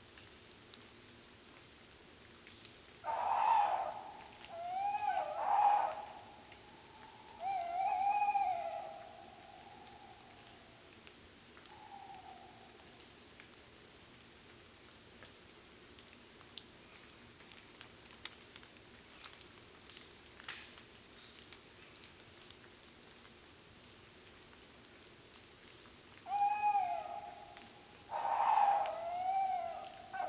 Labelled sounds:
Tawny Owl (Strix aluco)